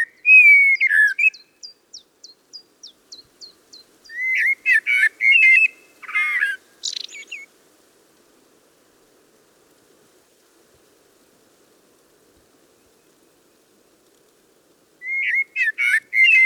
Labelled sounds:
Common Blackbird (Turdus merula)
- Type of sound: song